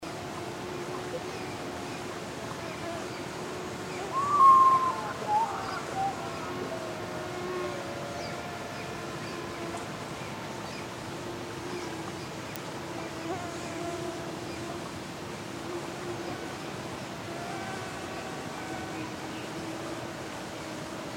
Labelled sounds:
Common Potoo (Nyctibius griseus)
- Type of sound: song
- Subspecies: panamensis
- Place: Carchi: Loma Laurel, Ecuador
- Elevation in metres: 2350
- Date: 1997-08-13 18:34